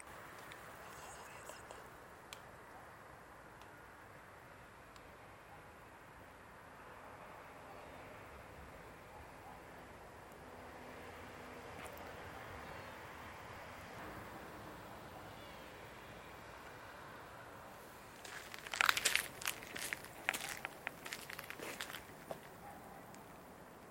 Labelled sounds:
Long-eared Owl (Asio otus)
- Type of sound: call